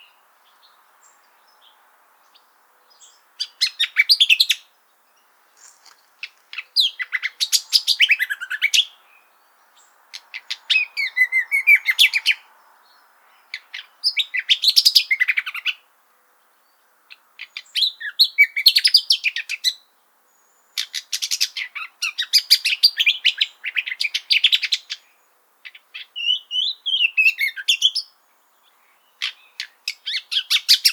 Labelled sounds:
Common Nightingale (Luscinia megarhynchos)
- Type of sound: song